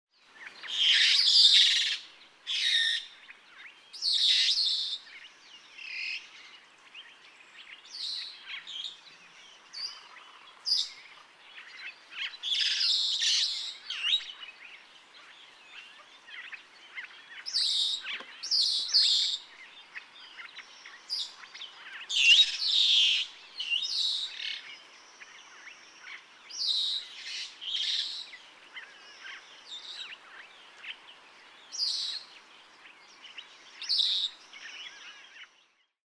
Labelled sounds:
Senegal Parrot (Poicephalus senegalus)
- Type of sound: call
- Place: Tendaba, Kiang Central, Lower River, Gambia
- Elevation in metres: 20
- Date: 2018-06-21 12:00